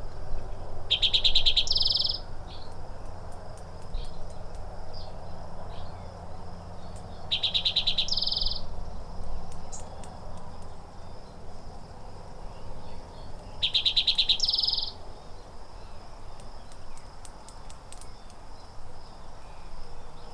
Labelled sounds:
Spotted Towhee (Pipilo maculatus)
- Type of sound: song